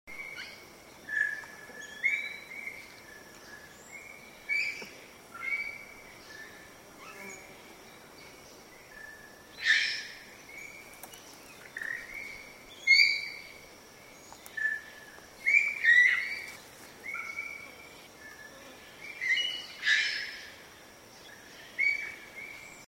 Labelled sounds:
Three-wattled Bellbird (Procnias tricarunculatus)
- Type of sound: call, song
- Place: Sierra de Agalta, Sector El Ocotal, Departamento de Olancho, Honduras
- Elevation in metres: 1400
- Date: 2018-09-15 11:00